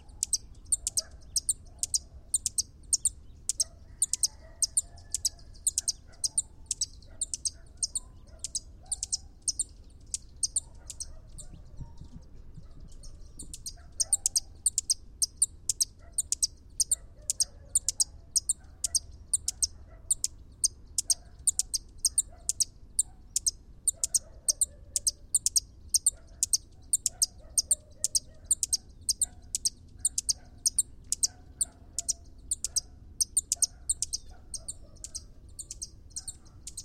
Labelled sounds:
Mexican Violetear (Colibri thalassinus)
- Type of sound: song